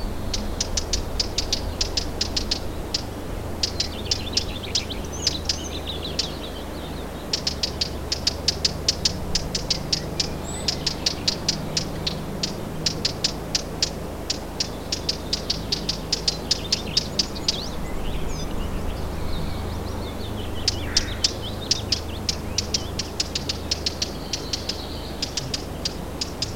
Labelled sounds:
Eurasian Blackcap (Sylvia atricapilla)
- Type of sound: call